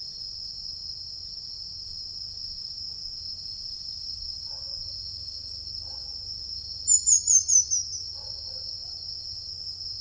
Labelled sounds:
Pin-tailed Manakin (Ilicura militaris)
- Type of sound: song